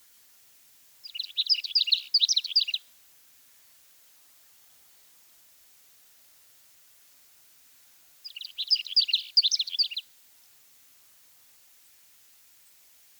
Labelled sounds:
Bell's Sparrow (Artemisiospiza belli)
- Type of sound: song